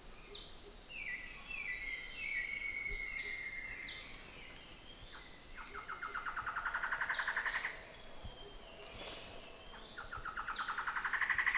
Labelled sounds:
Black-headed Trogon (Trogon melanocephalus)
- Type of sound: song